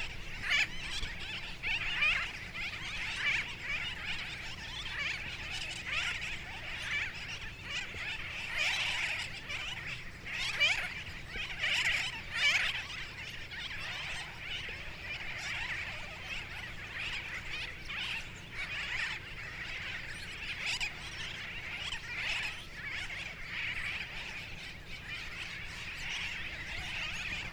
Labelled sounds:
Sooty Tern (Onychoprion fuscatus)
- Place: Fort Jefferson Boat Pier (near Key West), Monroe County, Florida, United States
- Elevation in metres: 0
- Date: 2022-04-28 10:30